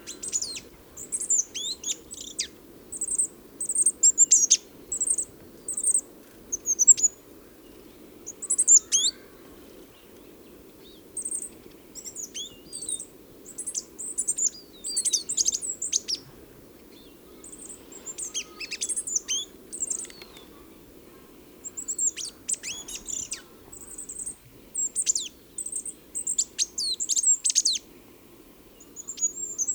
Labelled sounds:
Goldcrest (Regulus regulus)
- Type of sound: song